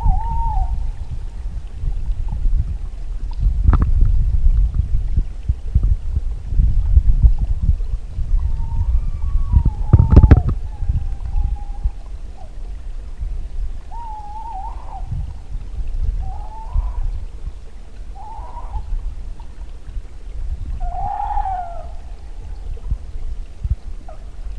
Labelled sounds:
Tawny Owl (Strix aluco)